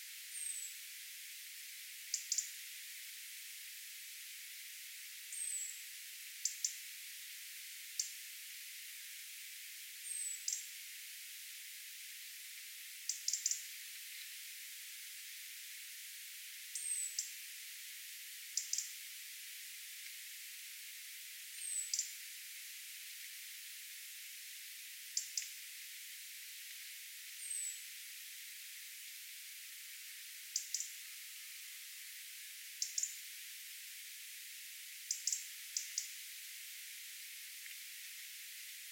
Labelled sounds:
European Robin (Erithacus rubecula)